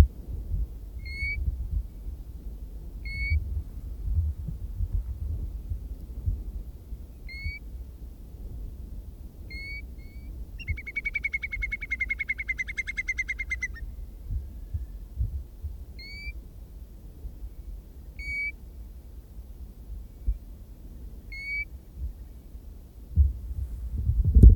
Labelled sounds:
Eurasian Whimbrel (Numenius phaeopus)
- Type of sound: call